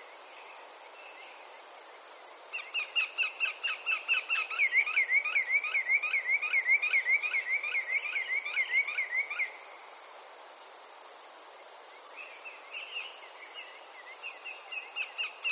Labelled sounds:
Greater Yellowlegs (Tringa melanoleuca)
- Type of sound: call